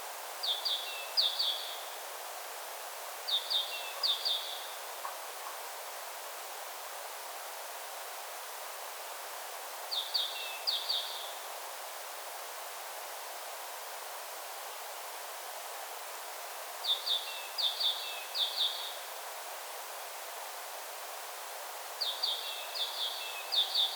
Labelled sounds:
Great Tit (Parus major)
- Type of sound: song